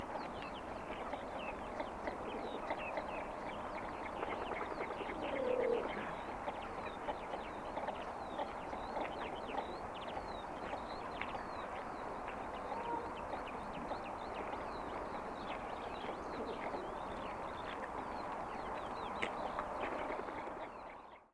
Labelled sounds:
Northern Shoveler (Spatula clypeata)
- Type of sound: call
- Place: Arrondissement de Fontenay-le-Comte (near Lairoux), Vendée, Pays de la Loire, France
- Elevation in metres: 0
- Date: 2022-02-25 11:00